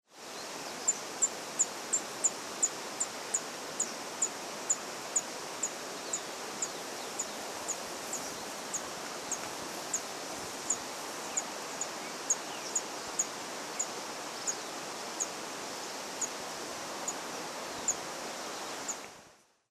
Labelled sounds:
Western Emerald (Chlorostilbon melanorhynchus)
- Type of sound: song?
- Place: Rio Palacara, Imbabura, Ecuador
- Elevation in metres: 1725
- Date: 2008-05-14 16:40
- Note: Certainty: 99%. Mislabeled at the time, but it seems to match XC24263. The species was common at the site of this recording